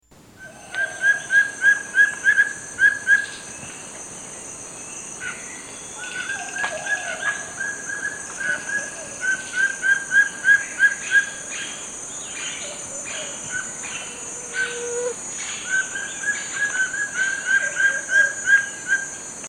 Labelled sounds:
Wing-barred Piprites (Piprites chloris)
- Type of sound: song
- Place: Explor Napo Lodge, Peru
- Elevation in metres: 120
- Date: 2004-08-13